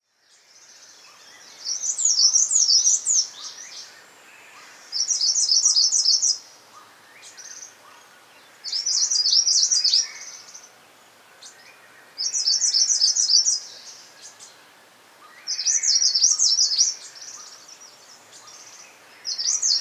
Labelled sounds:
Davison's Leaf Warbler (Phylloscopus intensior)
- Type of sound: song
- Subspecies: muleyitensis
- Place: Doi Inthanon National Park, Summit, Thailand
- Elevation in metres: 2500
- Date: 2021-03-26 06:23